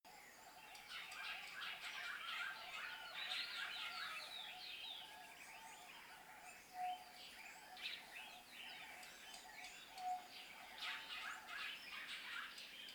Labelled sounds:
Vinaceous Dove (Streptopelia vinacea)
- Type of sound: song
- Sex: male
- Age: adult
- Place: Mbam et Djerem National Park, WCS headquarters, Cameroon
- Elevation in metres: 850
- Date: 2019-03-13 06:00
- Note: Same male as XC530257, but some minutes later